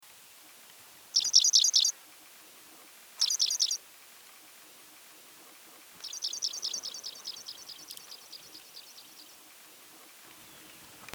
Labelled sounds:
African Pipit (Anthus cinnamomeus)
- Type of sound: display flight
- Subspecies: rufuloides
- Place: nr Daggakraal, Pixley Ka Seme Local Municipality, Eastvaal District Council, Mpumalanga, South Africa
- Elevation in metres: 1800
- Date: 2019-11-04 08:30